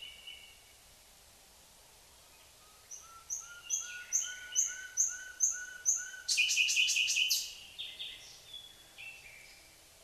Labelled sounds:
Common Nightingale (Luscinia megarhynchos)
- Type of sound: song